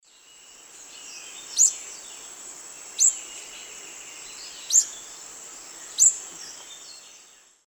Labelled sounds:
Yellow-margined Flatbill (Tolmomyias flavotectus)
- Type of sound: call
- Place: Esmeraldas: Playa de Oro, village and vicinity, Río Santiago, Ecuador
- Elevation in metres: 60